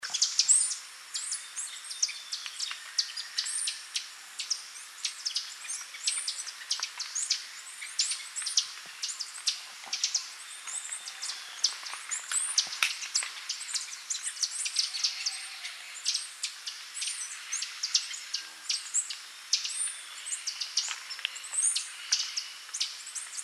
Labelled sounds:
Paradise Tanager (Tangara chilensis)
- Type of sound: call
- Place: Rio Cuchichá, Parque Estadual Chandless, Manoel Urbano, Acre, Brazil
- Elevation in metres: 200
- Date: 2008-02-24 10:55
- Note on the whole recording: DCB 609-17